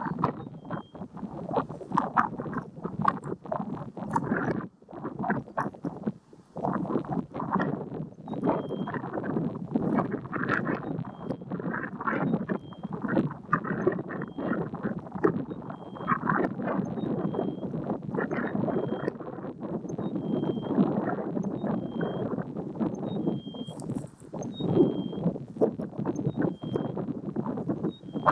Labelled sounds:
Bar-tailed Lark (Ammomanes cinctura)
- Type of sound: song